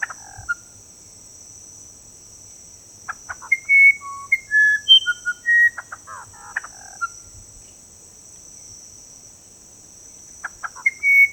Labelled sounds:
Musician Wren (Cyphorhinus arada)
- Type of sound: song